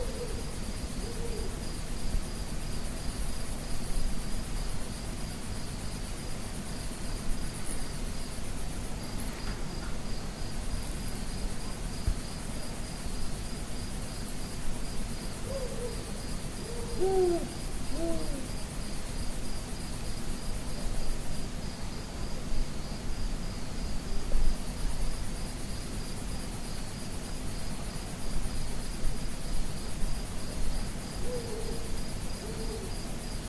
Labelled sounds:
Spotted Eagle-Owl (Bubo africanus)
- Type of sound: call